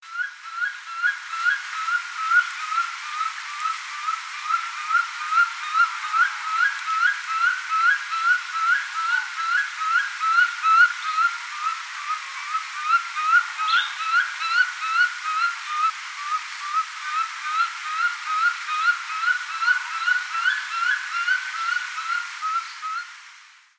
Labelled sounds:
Crowned Eagle (Stephanoaetus coronatus)
- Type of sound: call
- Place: Bathurst, Eastern Cape, South Africa
- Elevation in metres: 240
- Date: 2016-07-05 10:37
- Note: Adult bird calling from an exposed perch